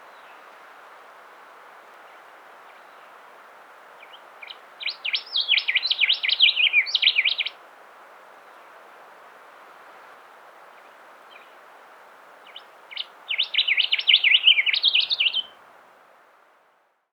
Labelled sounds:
Rufous Whistler (Pachycephala rufiventris)
- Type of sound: song